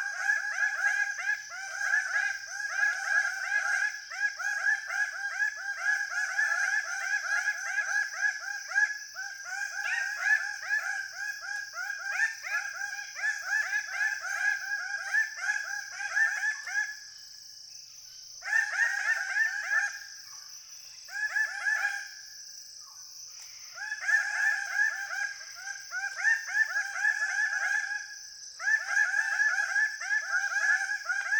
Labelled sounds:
Red Bird-of-paradise (Paradisaea rubra)
- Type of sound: song